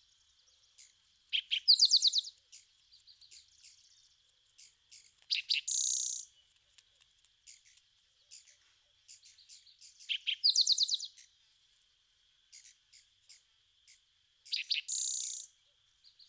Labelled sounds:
Spotted Towhee (Pipilo maculatus)
- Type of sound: song